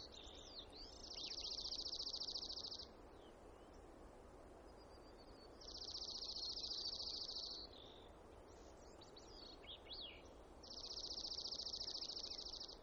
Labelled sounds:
Dark-eyed Junco (Junco hyemalis)
- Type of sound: song